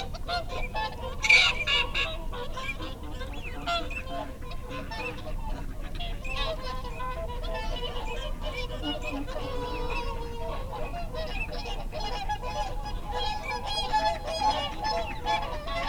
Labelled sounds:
Whooper Swan (Cygnus cygnus)